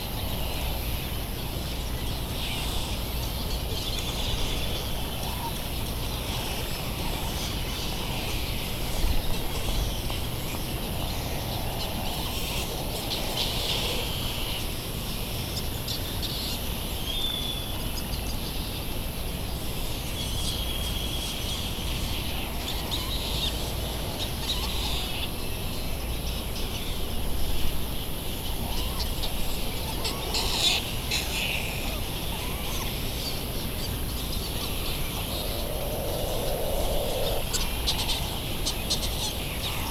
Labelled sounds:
Bonin Petrel (Pterodroma hypoleuca)